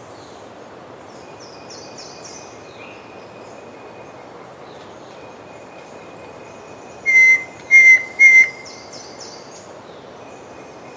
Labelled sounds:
White-bellied Antpitta (Grallaria hypoleuca)